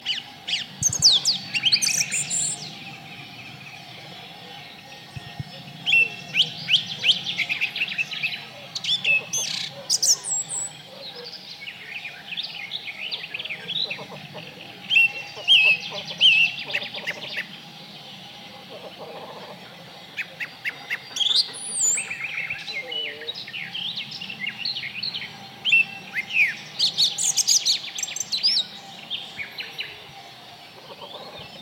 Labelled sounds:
Song Thrush (Turdus philomelos)
- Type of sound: song
- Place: Gampelen, Erlach, Bern, Switzerland
- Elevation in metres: 440
- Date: 2018-05-21 08:00